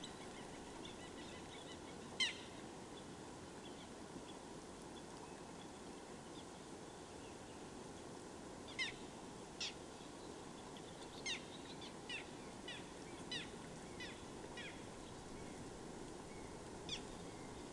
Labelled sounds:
Little Gull (Hydrocoloeus minutus)